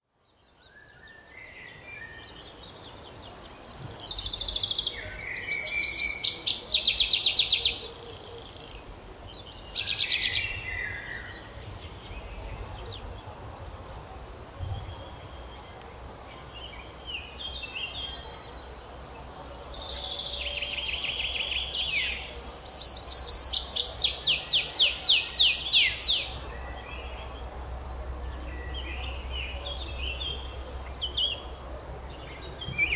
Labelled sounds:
Tree Pipit (Anthus trivialis)
- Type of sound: song
- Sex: male
- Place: Gmina Zawonia (near Głuchów Dolny), trzebnicki, Lower Silesian Voivodeship, Poland
- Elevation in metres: 200
- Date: 2014-06-02 07:00
- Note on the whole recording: Song of male from typical habitat